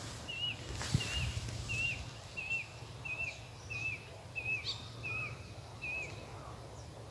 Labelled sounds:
Brush Cuckoo (Cacomantis variolosus)
- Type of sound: call
- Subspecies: variolosus
- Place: Lee Point, Darwin Municipality, Northern Territory, Australia
- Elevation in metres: 10
- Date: 2021-07-09 08:11